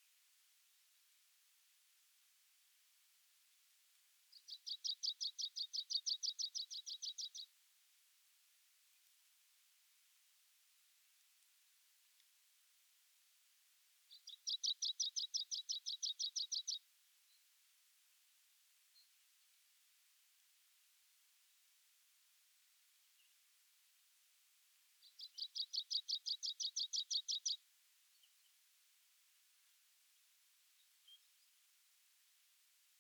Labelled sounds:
Water Pipit (Anthus spinoletta)
- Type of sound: song